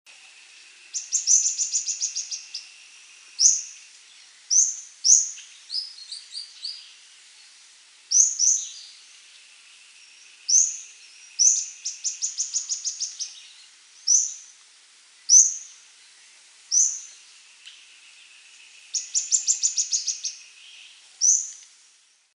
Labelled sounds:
Streaked Xenops (Xenops rutilans)
- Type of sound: song
- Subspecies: rutilans
- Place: Cavernas do Peruaçu National Park, Brazil
- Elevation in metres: 750
- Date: 1999-12-22 09:44